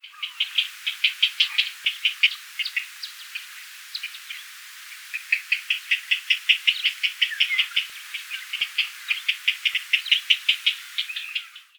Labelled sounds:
Grey Heron (Ardea cinerea)
- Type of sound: begging call
- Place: Klerksdorp (near Orkney), Southern DC, North West, South Africa
- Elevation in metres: 1300
- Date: 2019-08-25 09:00
- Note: Chicks making begging call while being fed. Lots of mining noise filtered, including alarm noise